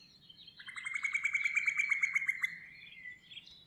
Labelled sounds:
Common Cuckoo (Cuculus canorus)
- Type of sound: call, song
- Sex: female
- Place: Dahme-Spreewald (near Heidesee), Brandenburg, Germany
- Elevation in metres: 40
- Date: 2021-05-11 07:15